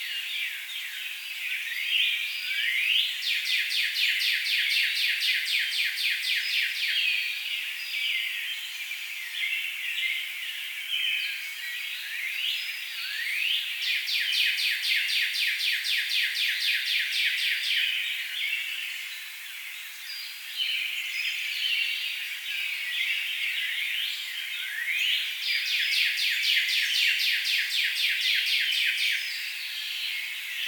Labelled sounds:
Northern Cardinal (Cardinalis cardinalis)
- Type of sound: song
- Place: Hendrix Habitat - Fairview, Williamson County, Tennessee, United States
- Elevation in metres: 260
- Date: 2020-06-01 05:00